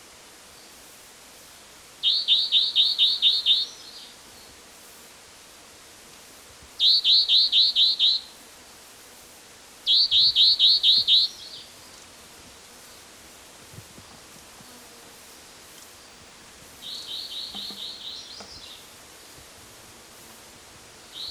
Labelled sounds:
Mangrove Vireo (Vireo pallens)
- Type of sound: song